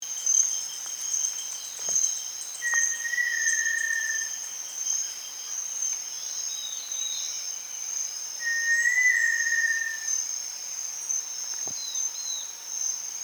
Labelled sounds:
Little Tinamou (Crypturellus soui)
- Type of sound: song
- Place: Colibri Trail, Rio Ayampe Reserve, Manabí Province, Ecuador
- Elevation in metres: 30
- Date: 2017-12-22 18:00
- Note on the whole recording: From understory of tropical dry forest, about 70ft away